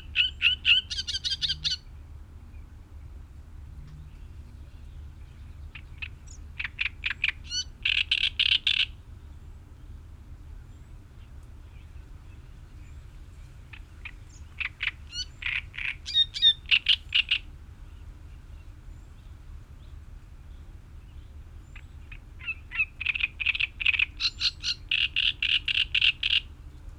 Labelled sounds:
Great Reed Warbler (Acrocephalus arundinaceus)
- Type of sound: song